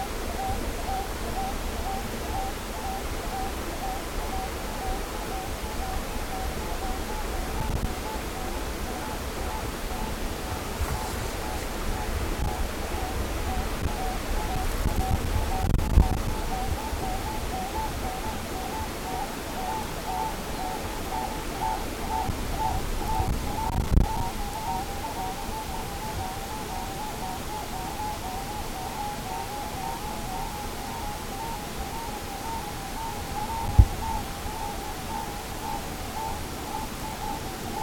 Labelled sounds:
Grey-breasted Seedsnipe (Thinocorus orbignyianus)
- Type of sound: song